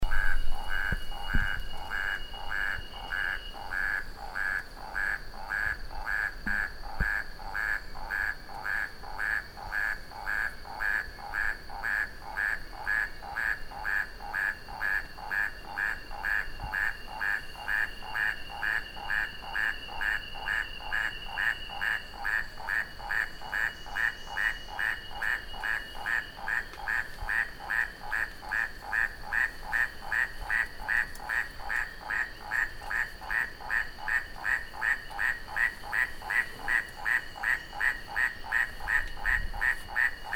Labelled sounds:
White-striped Forest Rail (Rallicula leucospila)
- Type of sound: call
- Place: Arfak Mountains, near Mokwan Village, West Papua, Indonesia
- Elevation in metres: 1500
- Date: 2019-07-22 07:00